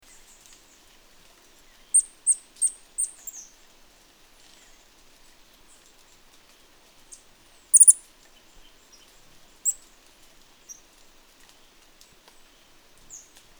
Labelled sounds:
Star-chested Treerunner (Margarornis stellatus)
- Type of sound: song? and calls
- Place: RNA Las Tangaras, Choco, Colombia
- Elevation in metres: 1900
- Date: 2011-06-24 13:00
- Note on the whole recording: natural vocalization; calls (and song?) from one bird of four that were part of a larger mixed flock